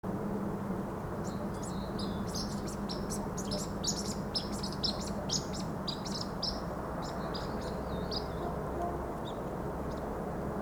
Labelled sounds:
Eurasian Woodcock (Scolopax rusticola)
- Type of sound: flight call
- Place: Cheboksary, gorod Cheboksary, Республика Чувашская - Чувашия, Russian Federation
- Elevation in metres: 190
- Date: 2020-04-15 03:30